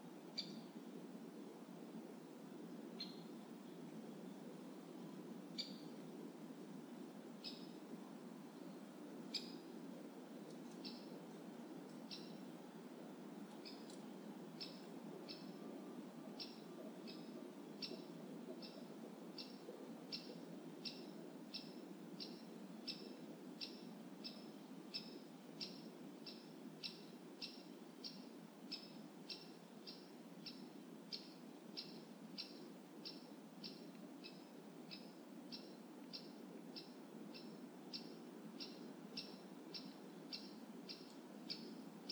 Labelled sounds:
Great Spotted Woodpecker (Dendrocopos major)
- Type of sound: alarm call
- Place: Bobingen / Schwettinger -in Bayern, Germany
- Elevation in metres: 516
- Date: 2018-11-19